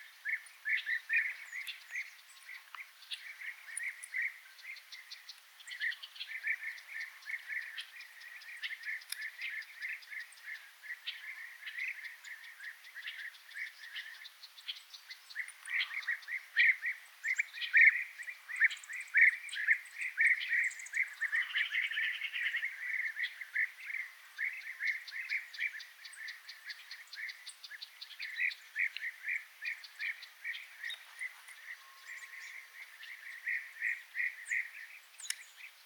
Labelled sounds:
European Bee-eater (Merops apiaster)
- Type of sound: flight call